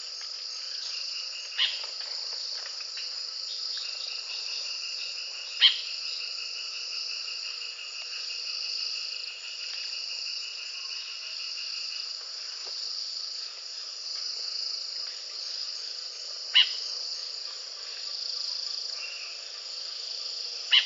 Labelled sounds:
Biak Monarch (Symposiachrus brehmii)
- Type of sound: call
- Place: Oridek, Kabupaten Biak Numfor, Papua, Indonesia
- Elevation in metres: 70
- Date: 2017-09-25 16:30